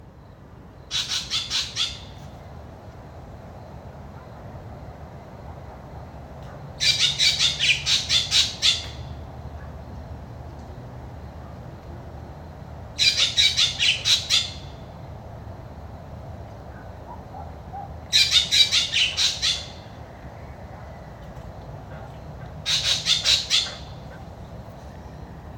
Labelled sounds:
Spangled Drongo (Dicrurus bracteatus)
- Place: Carindale, Brisbane City, Queensland, Australia
- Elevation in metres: 30
- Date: 2022-04-24 17:30